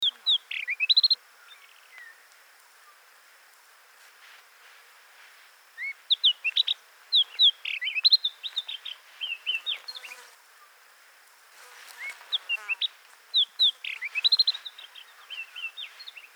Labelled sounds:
Rufous Fieldwren (Calamanthus campestris)
- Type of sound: song
- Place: Little Desert, Hindmarsh Shire, Victoria, Australia
- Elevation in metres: 160
- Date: 2015-10-18 18:38